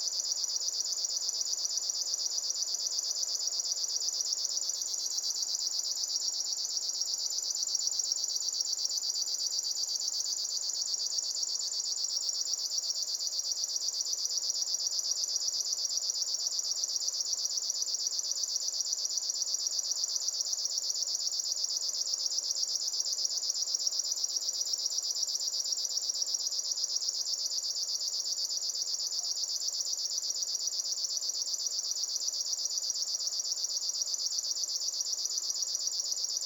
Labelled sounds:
River Warbler (Locustella fluviatilis)
- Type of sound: song